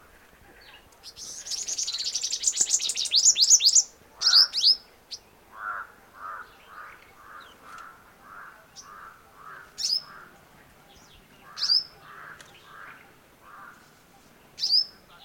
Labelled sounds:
Purple Sunbird (Cinnyris asiaticus)
- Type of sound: call, song
- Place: Sasan, Junagadh, Gujarat, India
- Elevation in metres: 140
- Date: 2012-02-14 11:00